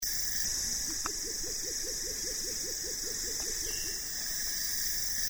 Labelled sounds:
Banggai Fruit Dove (Ptilinopus subgularis)
- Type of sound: song phrase
- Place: north-east of Kawalu, Peleng (site 2), Indonesia
- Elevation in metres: 50
- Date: 2011-06-26 09:30
- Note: variation on the song with about 15 notes and no pause between 1st and 2nd notes which seems more common